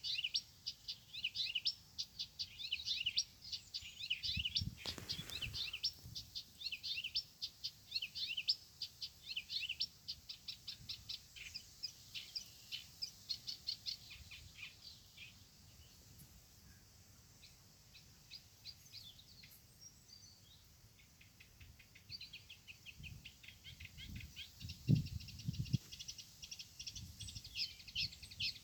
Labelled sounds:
Eurasian Reed Warbler (Acrocephalus scirpaceus)